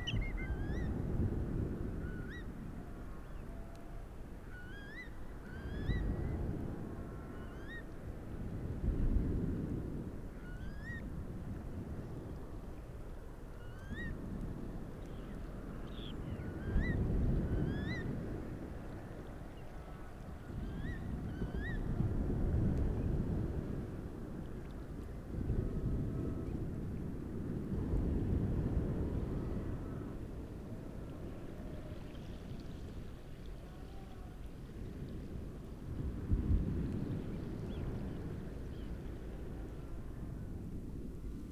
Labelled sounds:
Eurasian Curlew (Numenius arquata)